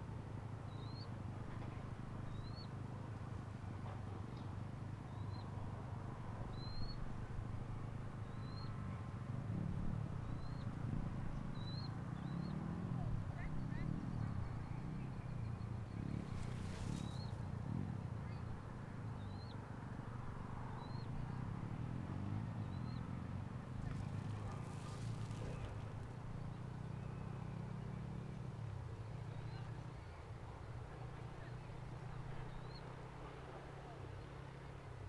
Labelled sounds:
Water Rail (Rallus aquaticus)